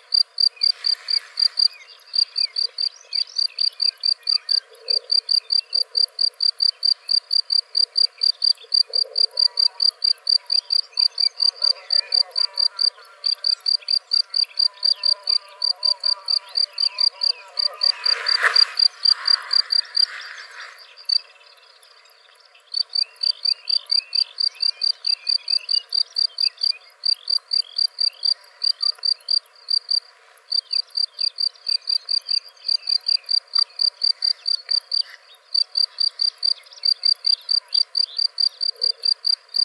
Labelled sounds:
Field Cricket (Gryllus campestris)
- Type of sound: song